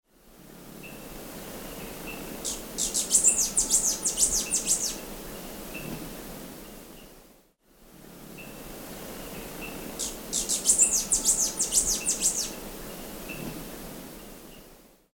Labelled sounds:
Tyrian Metaltail (Metallura tyrianthina)
- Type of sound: call
- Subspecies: quitensis
- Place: Esmeraldas: Cayapachupa, Cordillera de Toisán, Cotacachi-Cayapas Ecological Reserve, Ecuador
- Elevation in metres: 3200